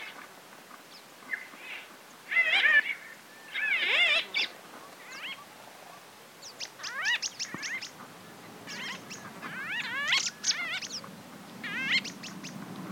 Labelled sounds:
White-fronted Bee-eater (Merops bullockoides)
- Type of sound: song
- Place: Klerksdorp, Southern DC, North West, South Africa
- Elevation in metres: 1400
- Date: 2018-05-22 10:30